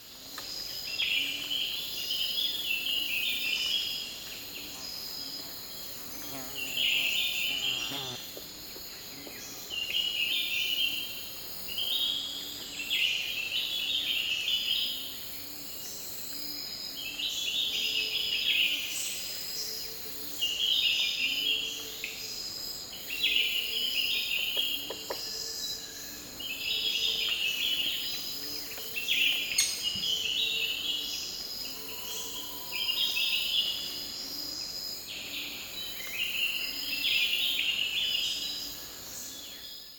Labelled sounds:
Spectacled Bulbul (Ixodia erythropthalmos)
- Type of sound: song
- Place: Kubah National Park, waterfall trail, Sarawak, Malaysia
- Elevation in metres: 340
- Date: 2012-11-08 09:00